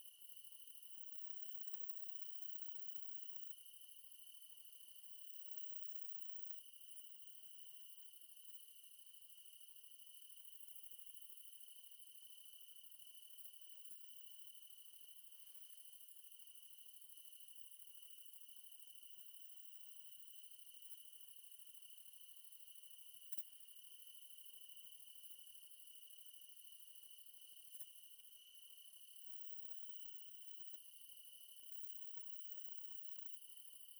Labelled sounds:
Antaxius pedestris
- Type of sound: calling song
- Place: Arrondissement de Nice (near La Brigue), Alpes-Maritimes, Provence-Alpes-Côte d'Azur, France
- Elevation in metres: 1500
- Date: 2023-08-21 23:00